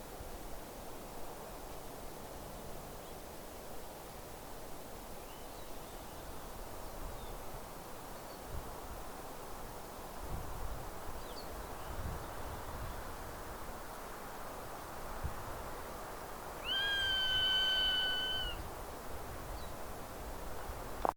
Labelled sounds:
Zone-tailed Hawk (Buteo albonotatus)
- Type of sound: call